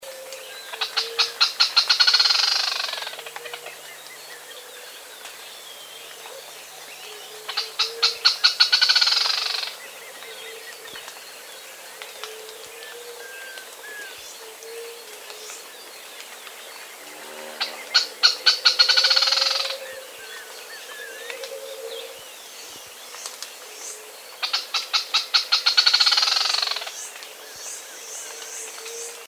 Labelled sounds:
Rufous-necked Foliage-gleaner (Syndactyla ruficollis)
- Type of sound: song
- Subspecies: celicae
- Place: Bosque Protector El Tundo, Sozoranga, Loja, Ecuador
- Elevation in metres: 1720
- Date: 2003-01-25 06:30